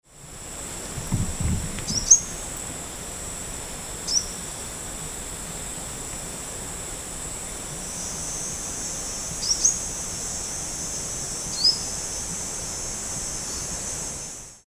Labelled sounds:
Plain Sunbird (Anthreptes simplex)
- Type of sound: call
- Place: Sungai Mahkam, Berau District, East Kalimantan, Indonesia
- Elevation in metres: 100
- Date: 2007-05-28 15:45